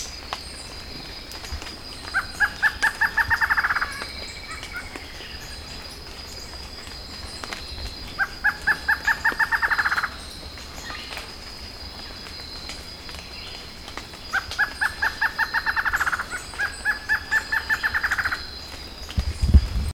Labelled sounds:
Sooretama Slaty Antshrike (Thamnophilus ambiguus)
- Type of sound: song